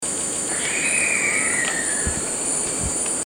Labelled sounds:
Amazonian Barred Woodcreeper (Dendrocolaptes certhia)
- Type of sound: song
- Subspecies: ridgwayi
- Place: Novo Progresso, State of Pará, Brazil
- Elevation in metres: 260
- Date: 2019-06-16 06:00